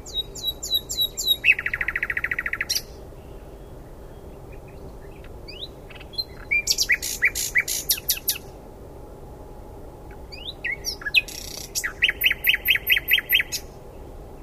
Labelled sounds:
Common Nightingale (Luscinia megarhynchos)
- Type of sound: song